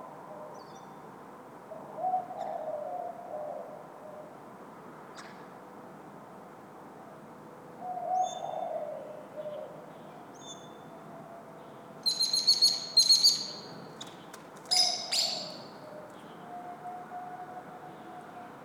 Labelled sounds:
Chinese Blackbird (Turdus mandarinus)